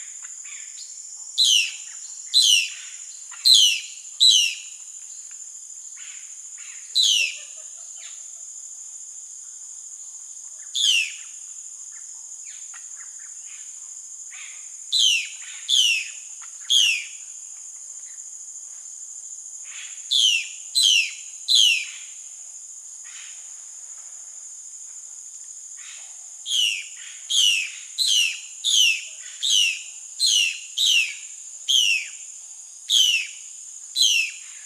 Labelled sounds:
Violaceous Jay (Cyanocorax violaceus)
- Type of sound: call
- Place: Sani Lodge, Sucumbíos, Ecuador
- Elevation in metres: 240
- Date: 2019-05-24 16:30